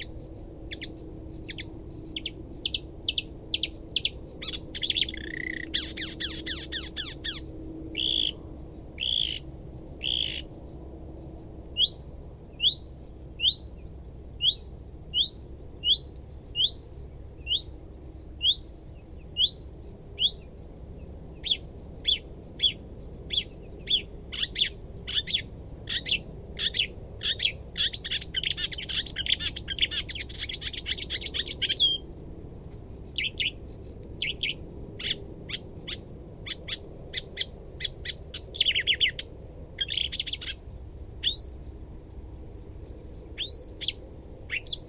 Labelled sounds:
Marsh Warbler (Acrocephalus palustris)
- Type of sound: song